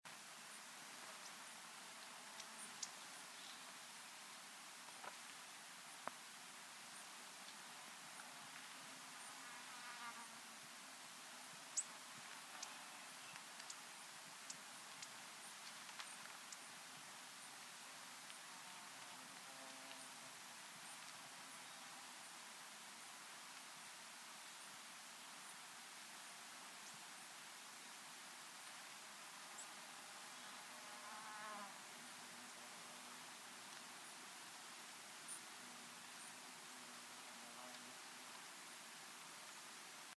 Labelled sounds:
Scarlet-bellied Mountain Tanager (Anisognathus igniventris)
- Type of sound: call
- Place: 15 km W Tufiño, Carchi, Ecuador
- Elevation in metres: 3400
- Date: 1997-07-31 09:50
- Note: Dull 'chip' notes are natural from a bird (part of group of 3-4) in elfin forest